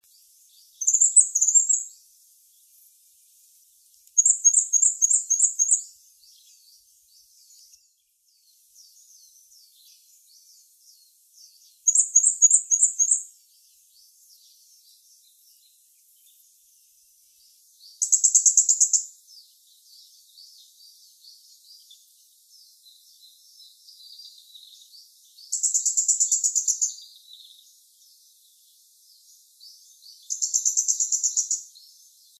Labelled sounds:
Fire-breasted Flowerpecker (Dicaeum ignipectus)
- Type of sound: call, song
- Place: Longdong GuangZhou, China
- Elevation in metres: 30
- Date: 2009-03-15 15:00